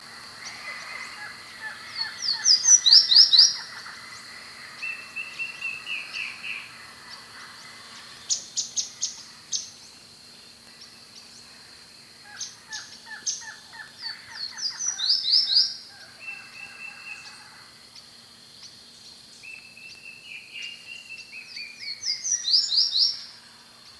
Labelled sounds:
Golden-crowned Warbler (Basileuterus culicivorus)
- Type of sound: call, song
- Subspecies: segrex
- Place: El Pauji road, Bolivar, Venezuela
- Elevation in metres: 750
- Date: 2002-07-31 07:00
- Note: ID certainty 100%. (Archiv. tape 156 side B track 8 seq. D)